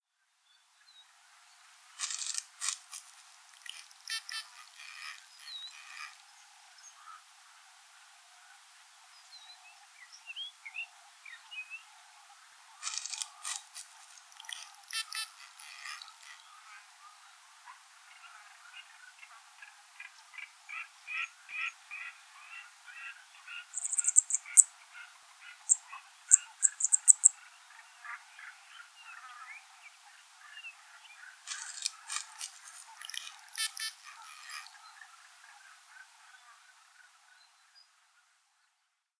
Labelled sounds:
White-winged Widowbird (Euplectes albonotatus)
- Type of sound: call
- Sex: male
- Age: adult
- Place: City of Matlosana (near Buffelsvallei), Southern DC, North West, South Africa
- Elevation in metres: 1400
- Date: 2022-02-18 08:30
- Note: Male displaying near nest